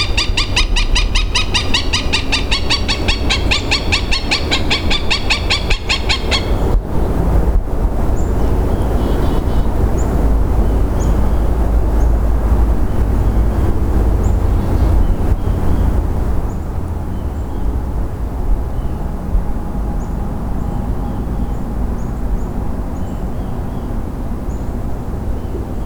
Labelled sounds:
Cooper's Hawk (Accipiter cooperii)